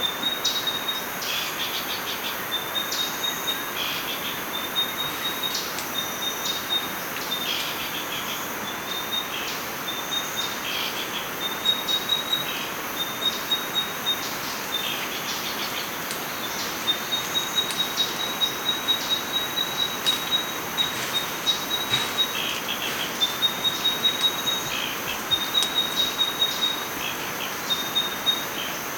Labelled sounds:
Sharpe's Akalat (Sheppardia sharpei)
- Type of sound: alarm call
- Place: Vikongwa camp and general area, Ndundulu, Udzungwa Mts, Tanzania
- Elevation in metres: 1385
- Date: 2018-11-03 11:22
- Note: Two different call types can be heard - the constant "di-di-di/dy-dy-dy" and the longer more harsh call type (many notes)